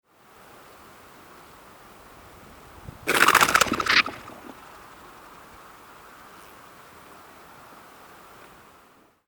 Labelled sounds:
Common Snipe (Gallinago gallinago)
- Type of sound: flight call
- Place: Isle of Skye Quarry, Holmfirth, West Yorkshire, England, United Kingdom
- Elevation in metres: 440
- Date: 2020-09-29 16:00
- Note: Call and wingbeats on take-off